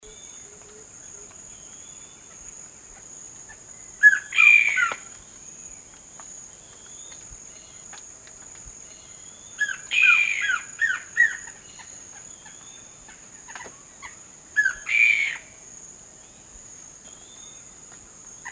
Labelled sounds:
Riparian Antbird (Cercomacroides fuscicauda)
- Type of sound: song
- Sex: female, male
- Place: Orellana Province, Ecuador
- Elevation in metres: 240
- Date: 2019-02-09 09:30